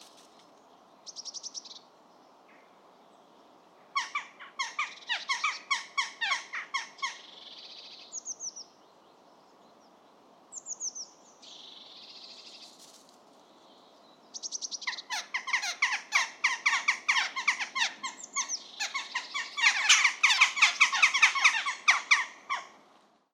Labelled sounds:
Western Jackdaw (Coloeus monedula)
- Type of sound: call